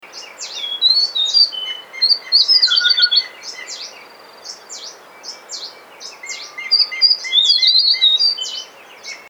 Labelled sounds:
Huet's Fulvetta (Alcippe hueti)
- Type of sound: song
- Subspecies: hueti
- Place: Emei Feng summit, China
- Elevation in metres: 1500
- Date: 2019-05-16 08:00
- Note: Bird responded to me pishing